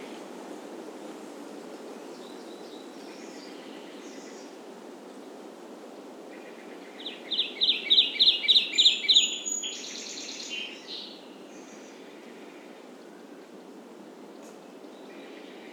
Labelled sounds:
Kentucky Warbler (Geothlypis formosa)
- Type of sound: song